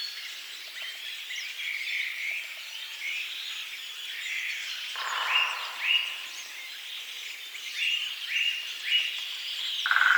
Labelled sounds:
Great Spotted Woodpecker (Dendrocopos major)